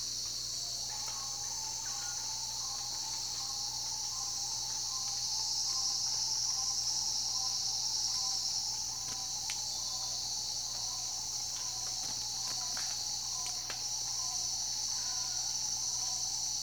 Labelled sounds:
Marbled Wood Quail (Odontophorus gujanensis)